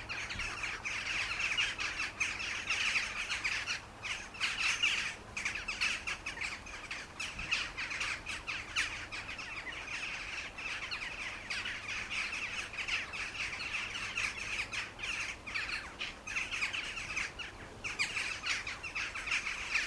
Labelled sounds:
Western Jackdaw (Coloeus monedula)
- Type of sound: call